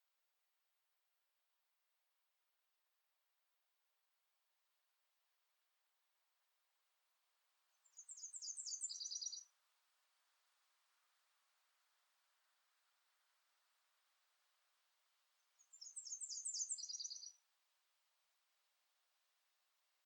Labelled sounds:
Nashville Warbler (Leiothlypis ruficapilla)
- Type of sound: song